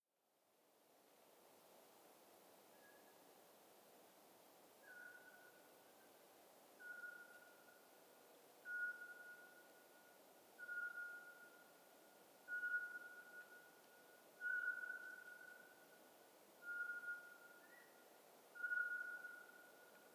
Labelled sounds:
Eurasian Pygmy Owl (Glaucidium passerinum)
- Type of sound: song
- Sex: male
- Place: Bäcksjön, Umeå, Västerbottens län, Sweden
- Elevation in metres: 70
- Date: 2019-03-26 06:30